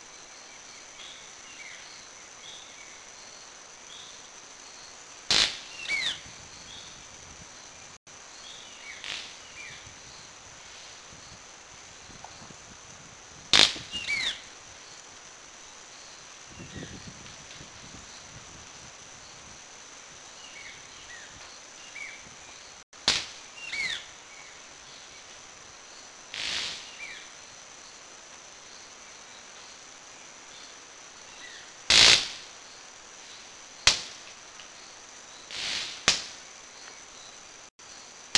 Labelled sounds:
Golden-collared Manakin (Manacus vitellinus)
- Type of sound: call